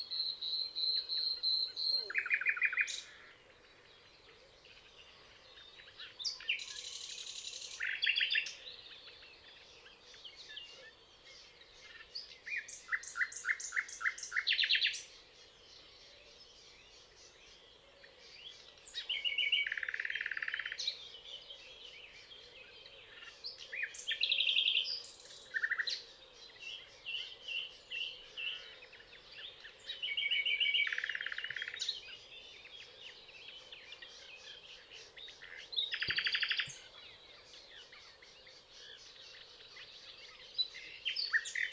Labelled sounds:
Common Nightingale (Luscinia megarhynchos)
- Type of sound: song